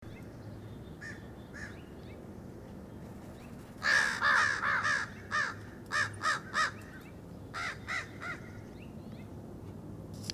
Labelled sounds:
American Crow (Corvus brachyrhynchos)
- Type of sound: flight call
- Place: Fort Collins, Larimer County, Colorado, United States
- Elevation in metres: 1600
- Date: 2015-07-24 07:05